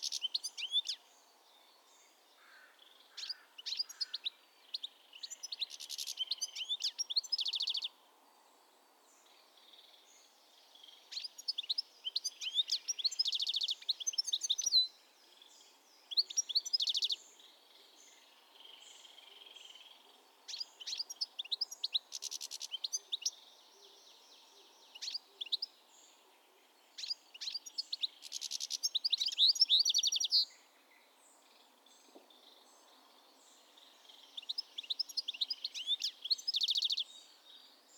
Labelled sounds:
European Goldfinch (Carduelis carduelis)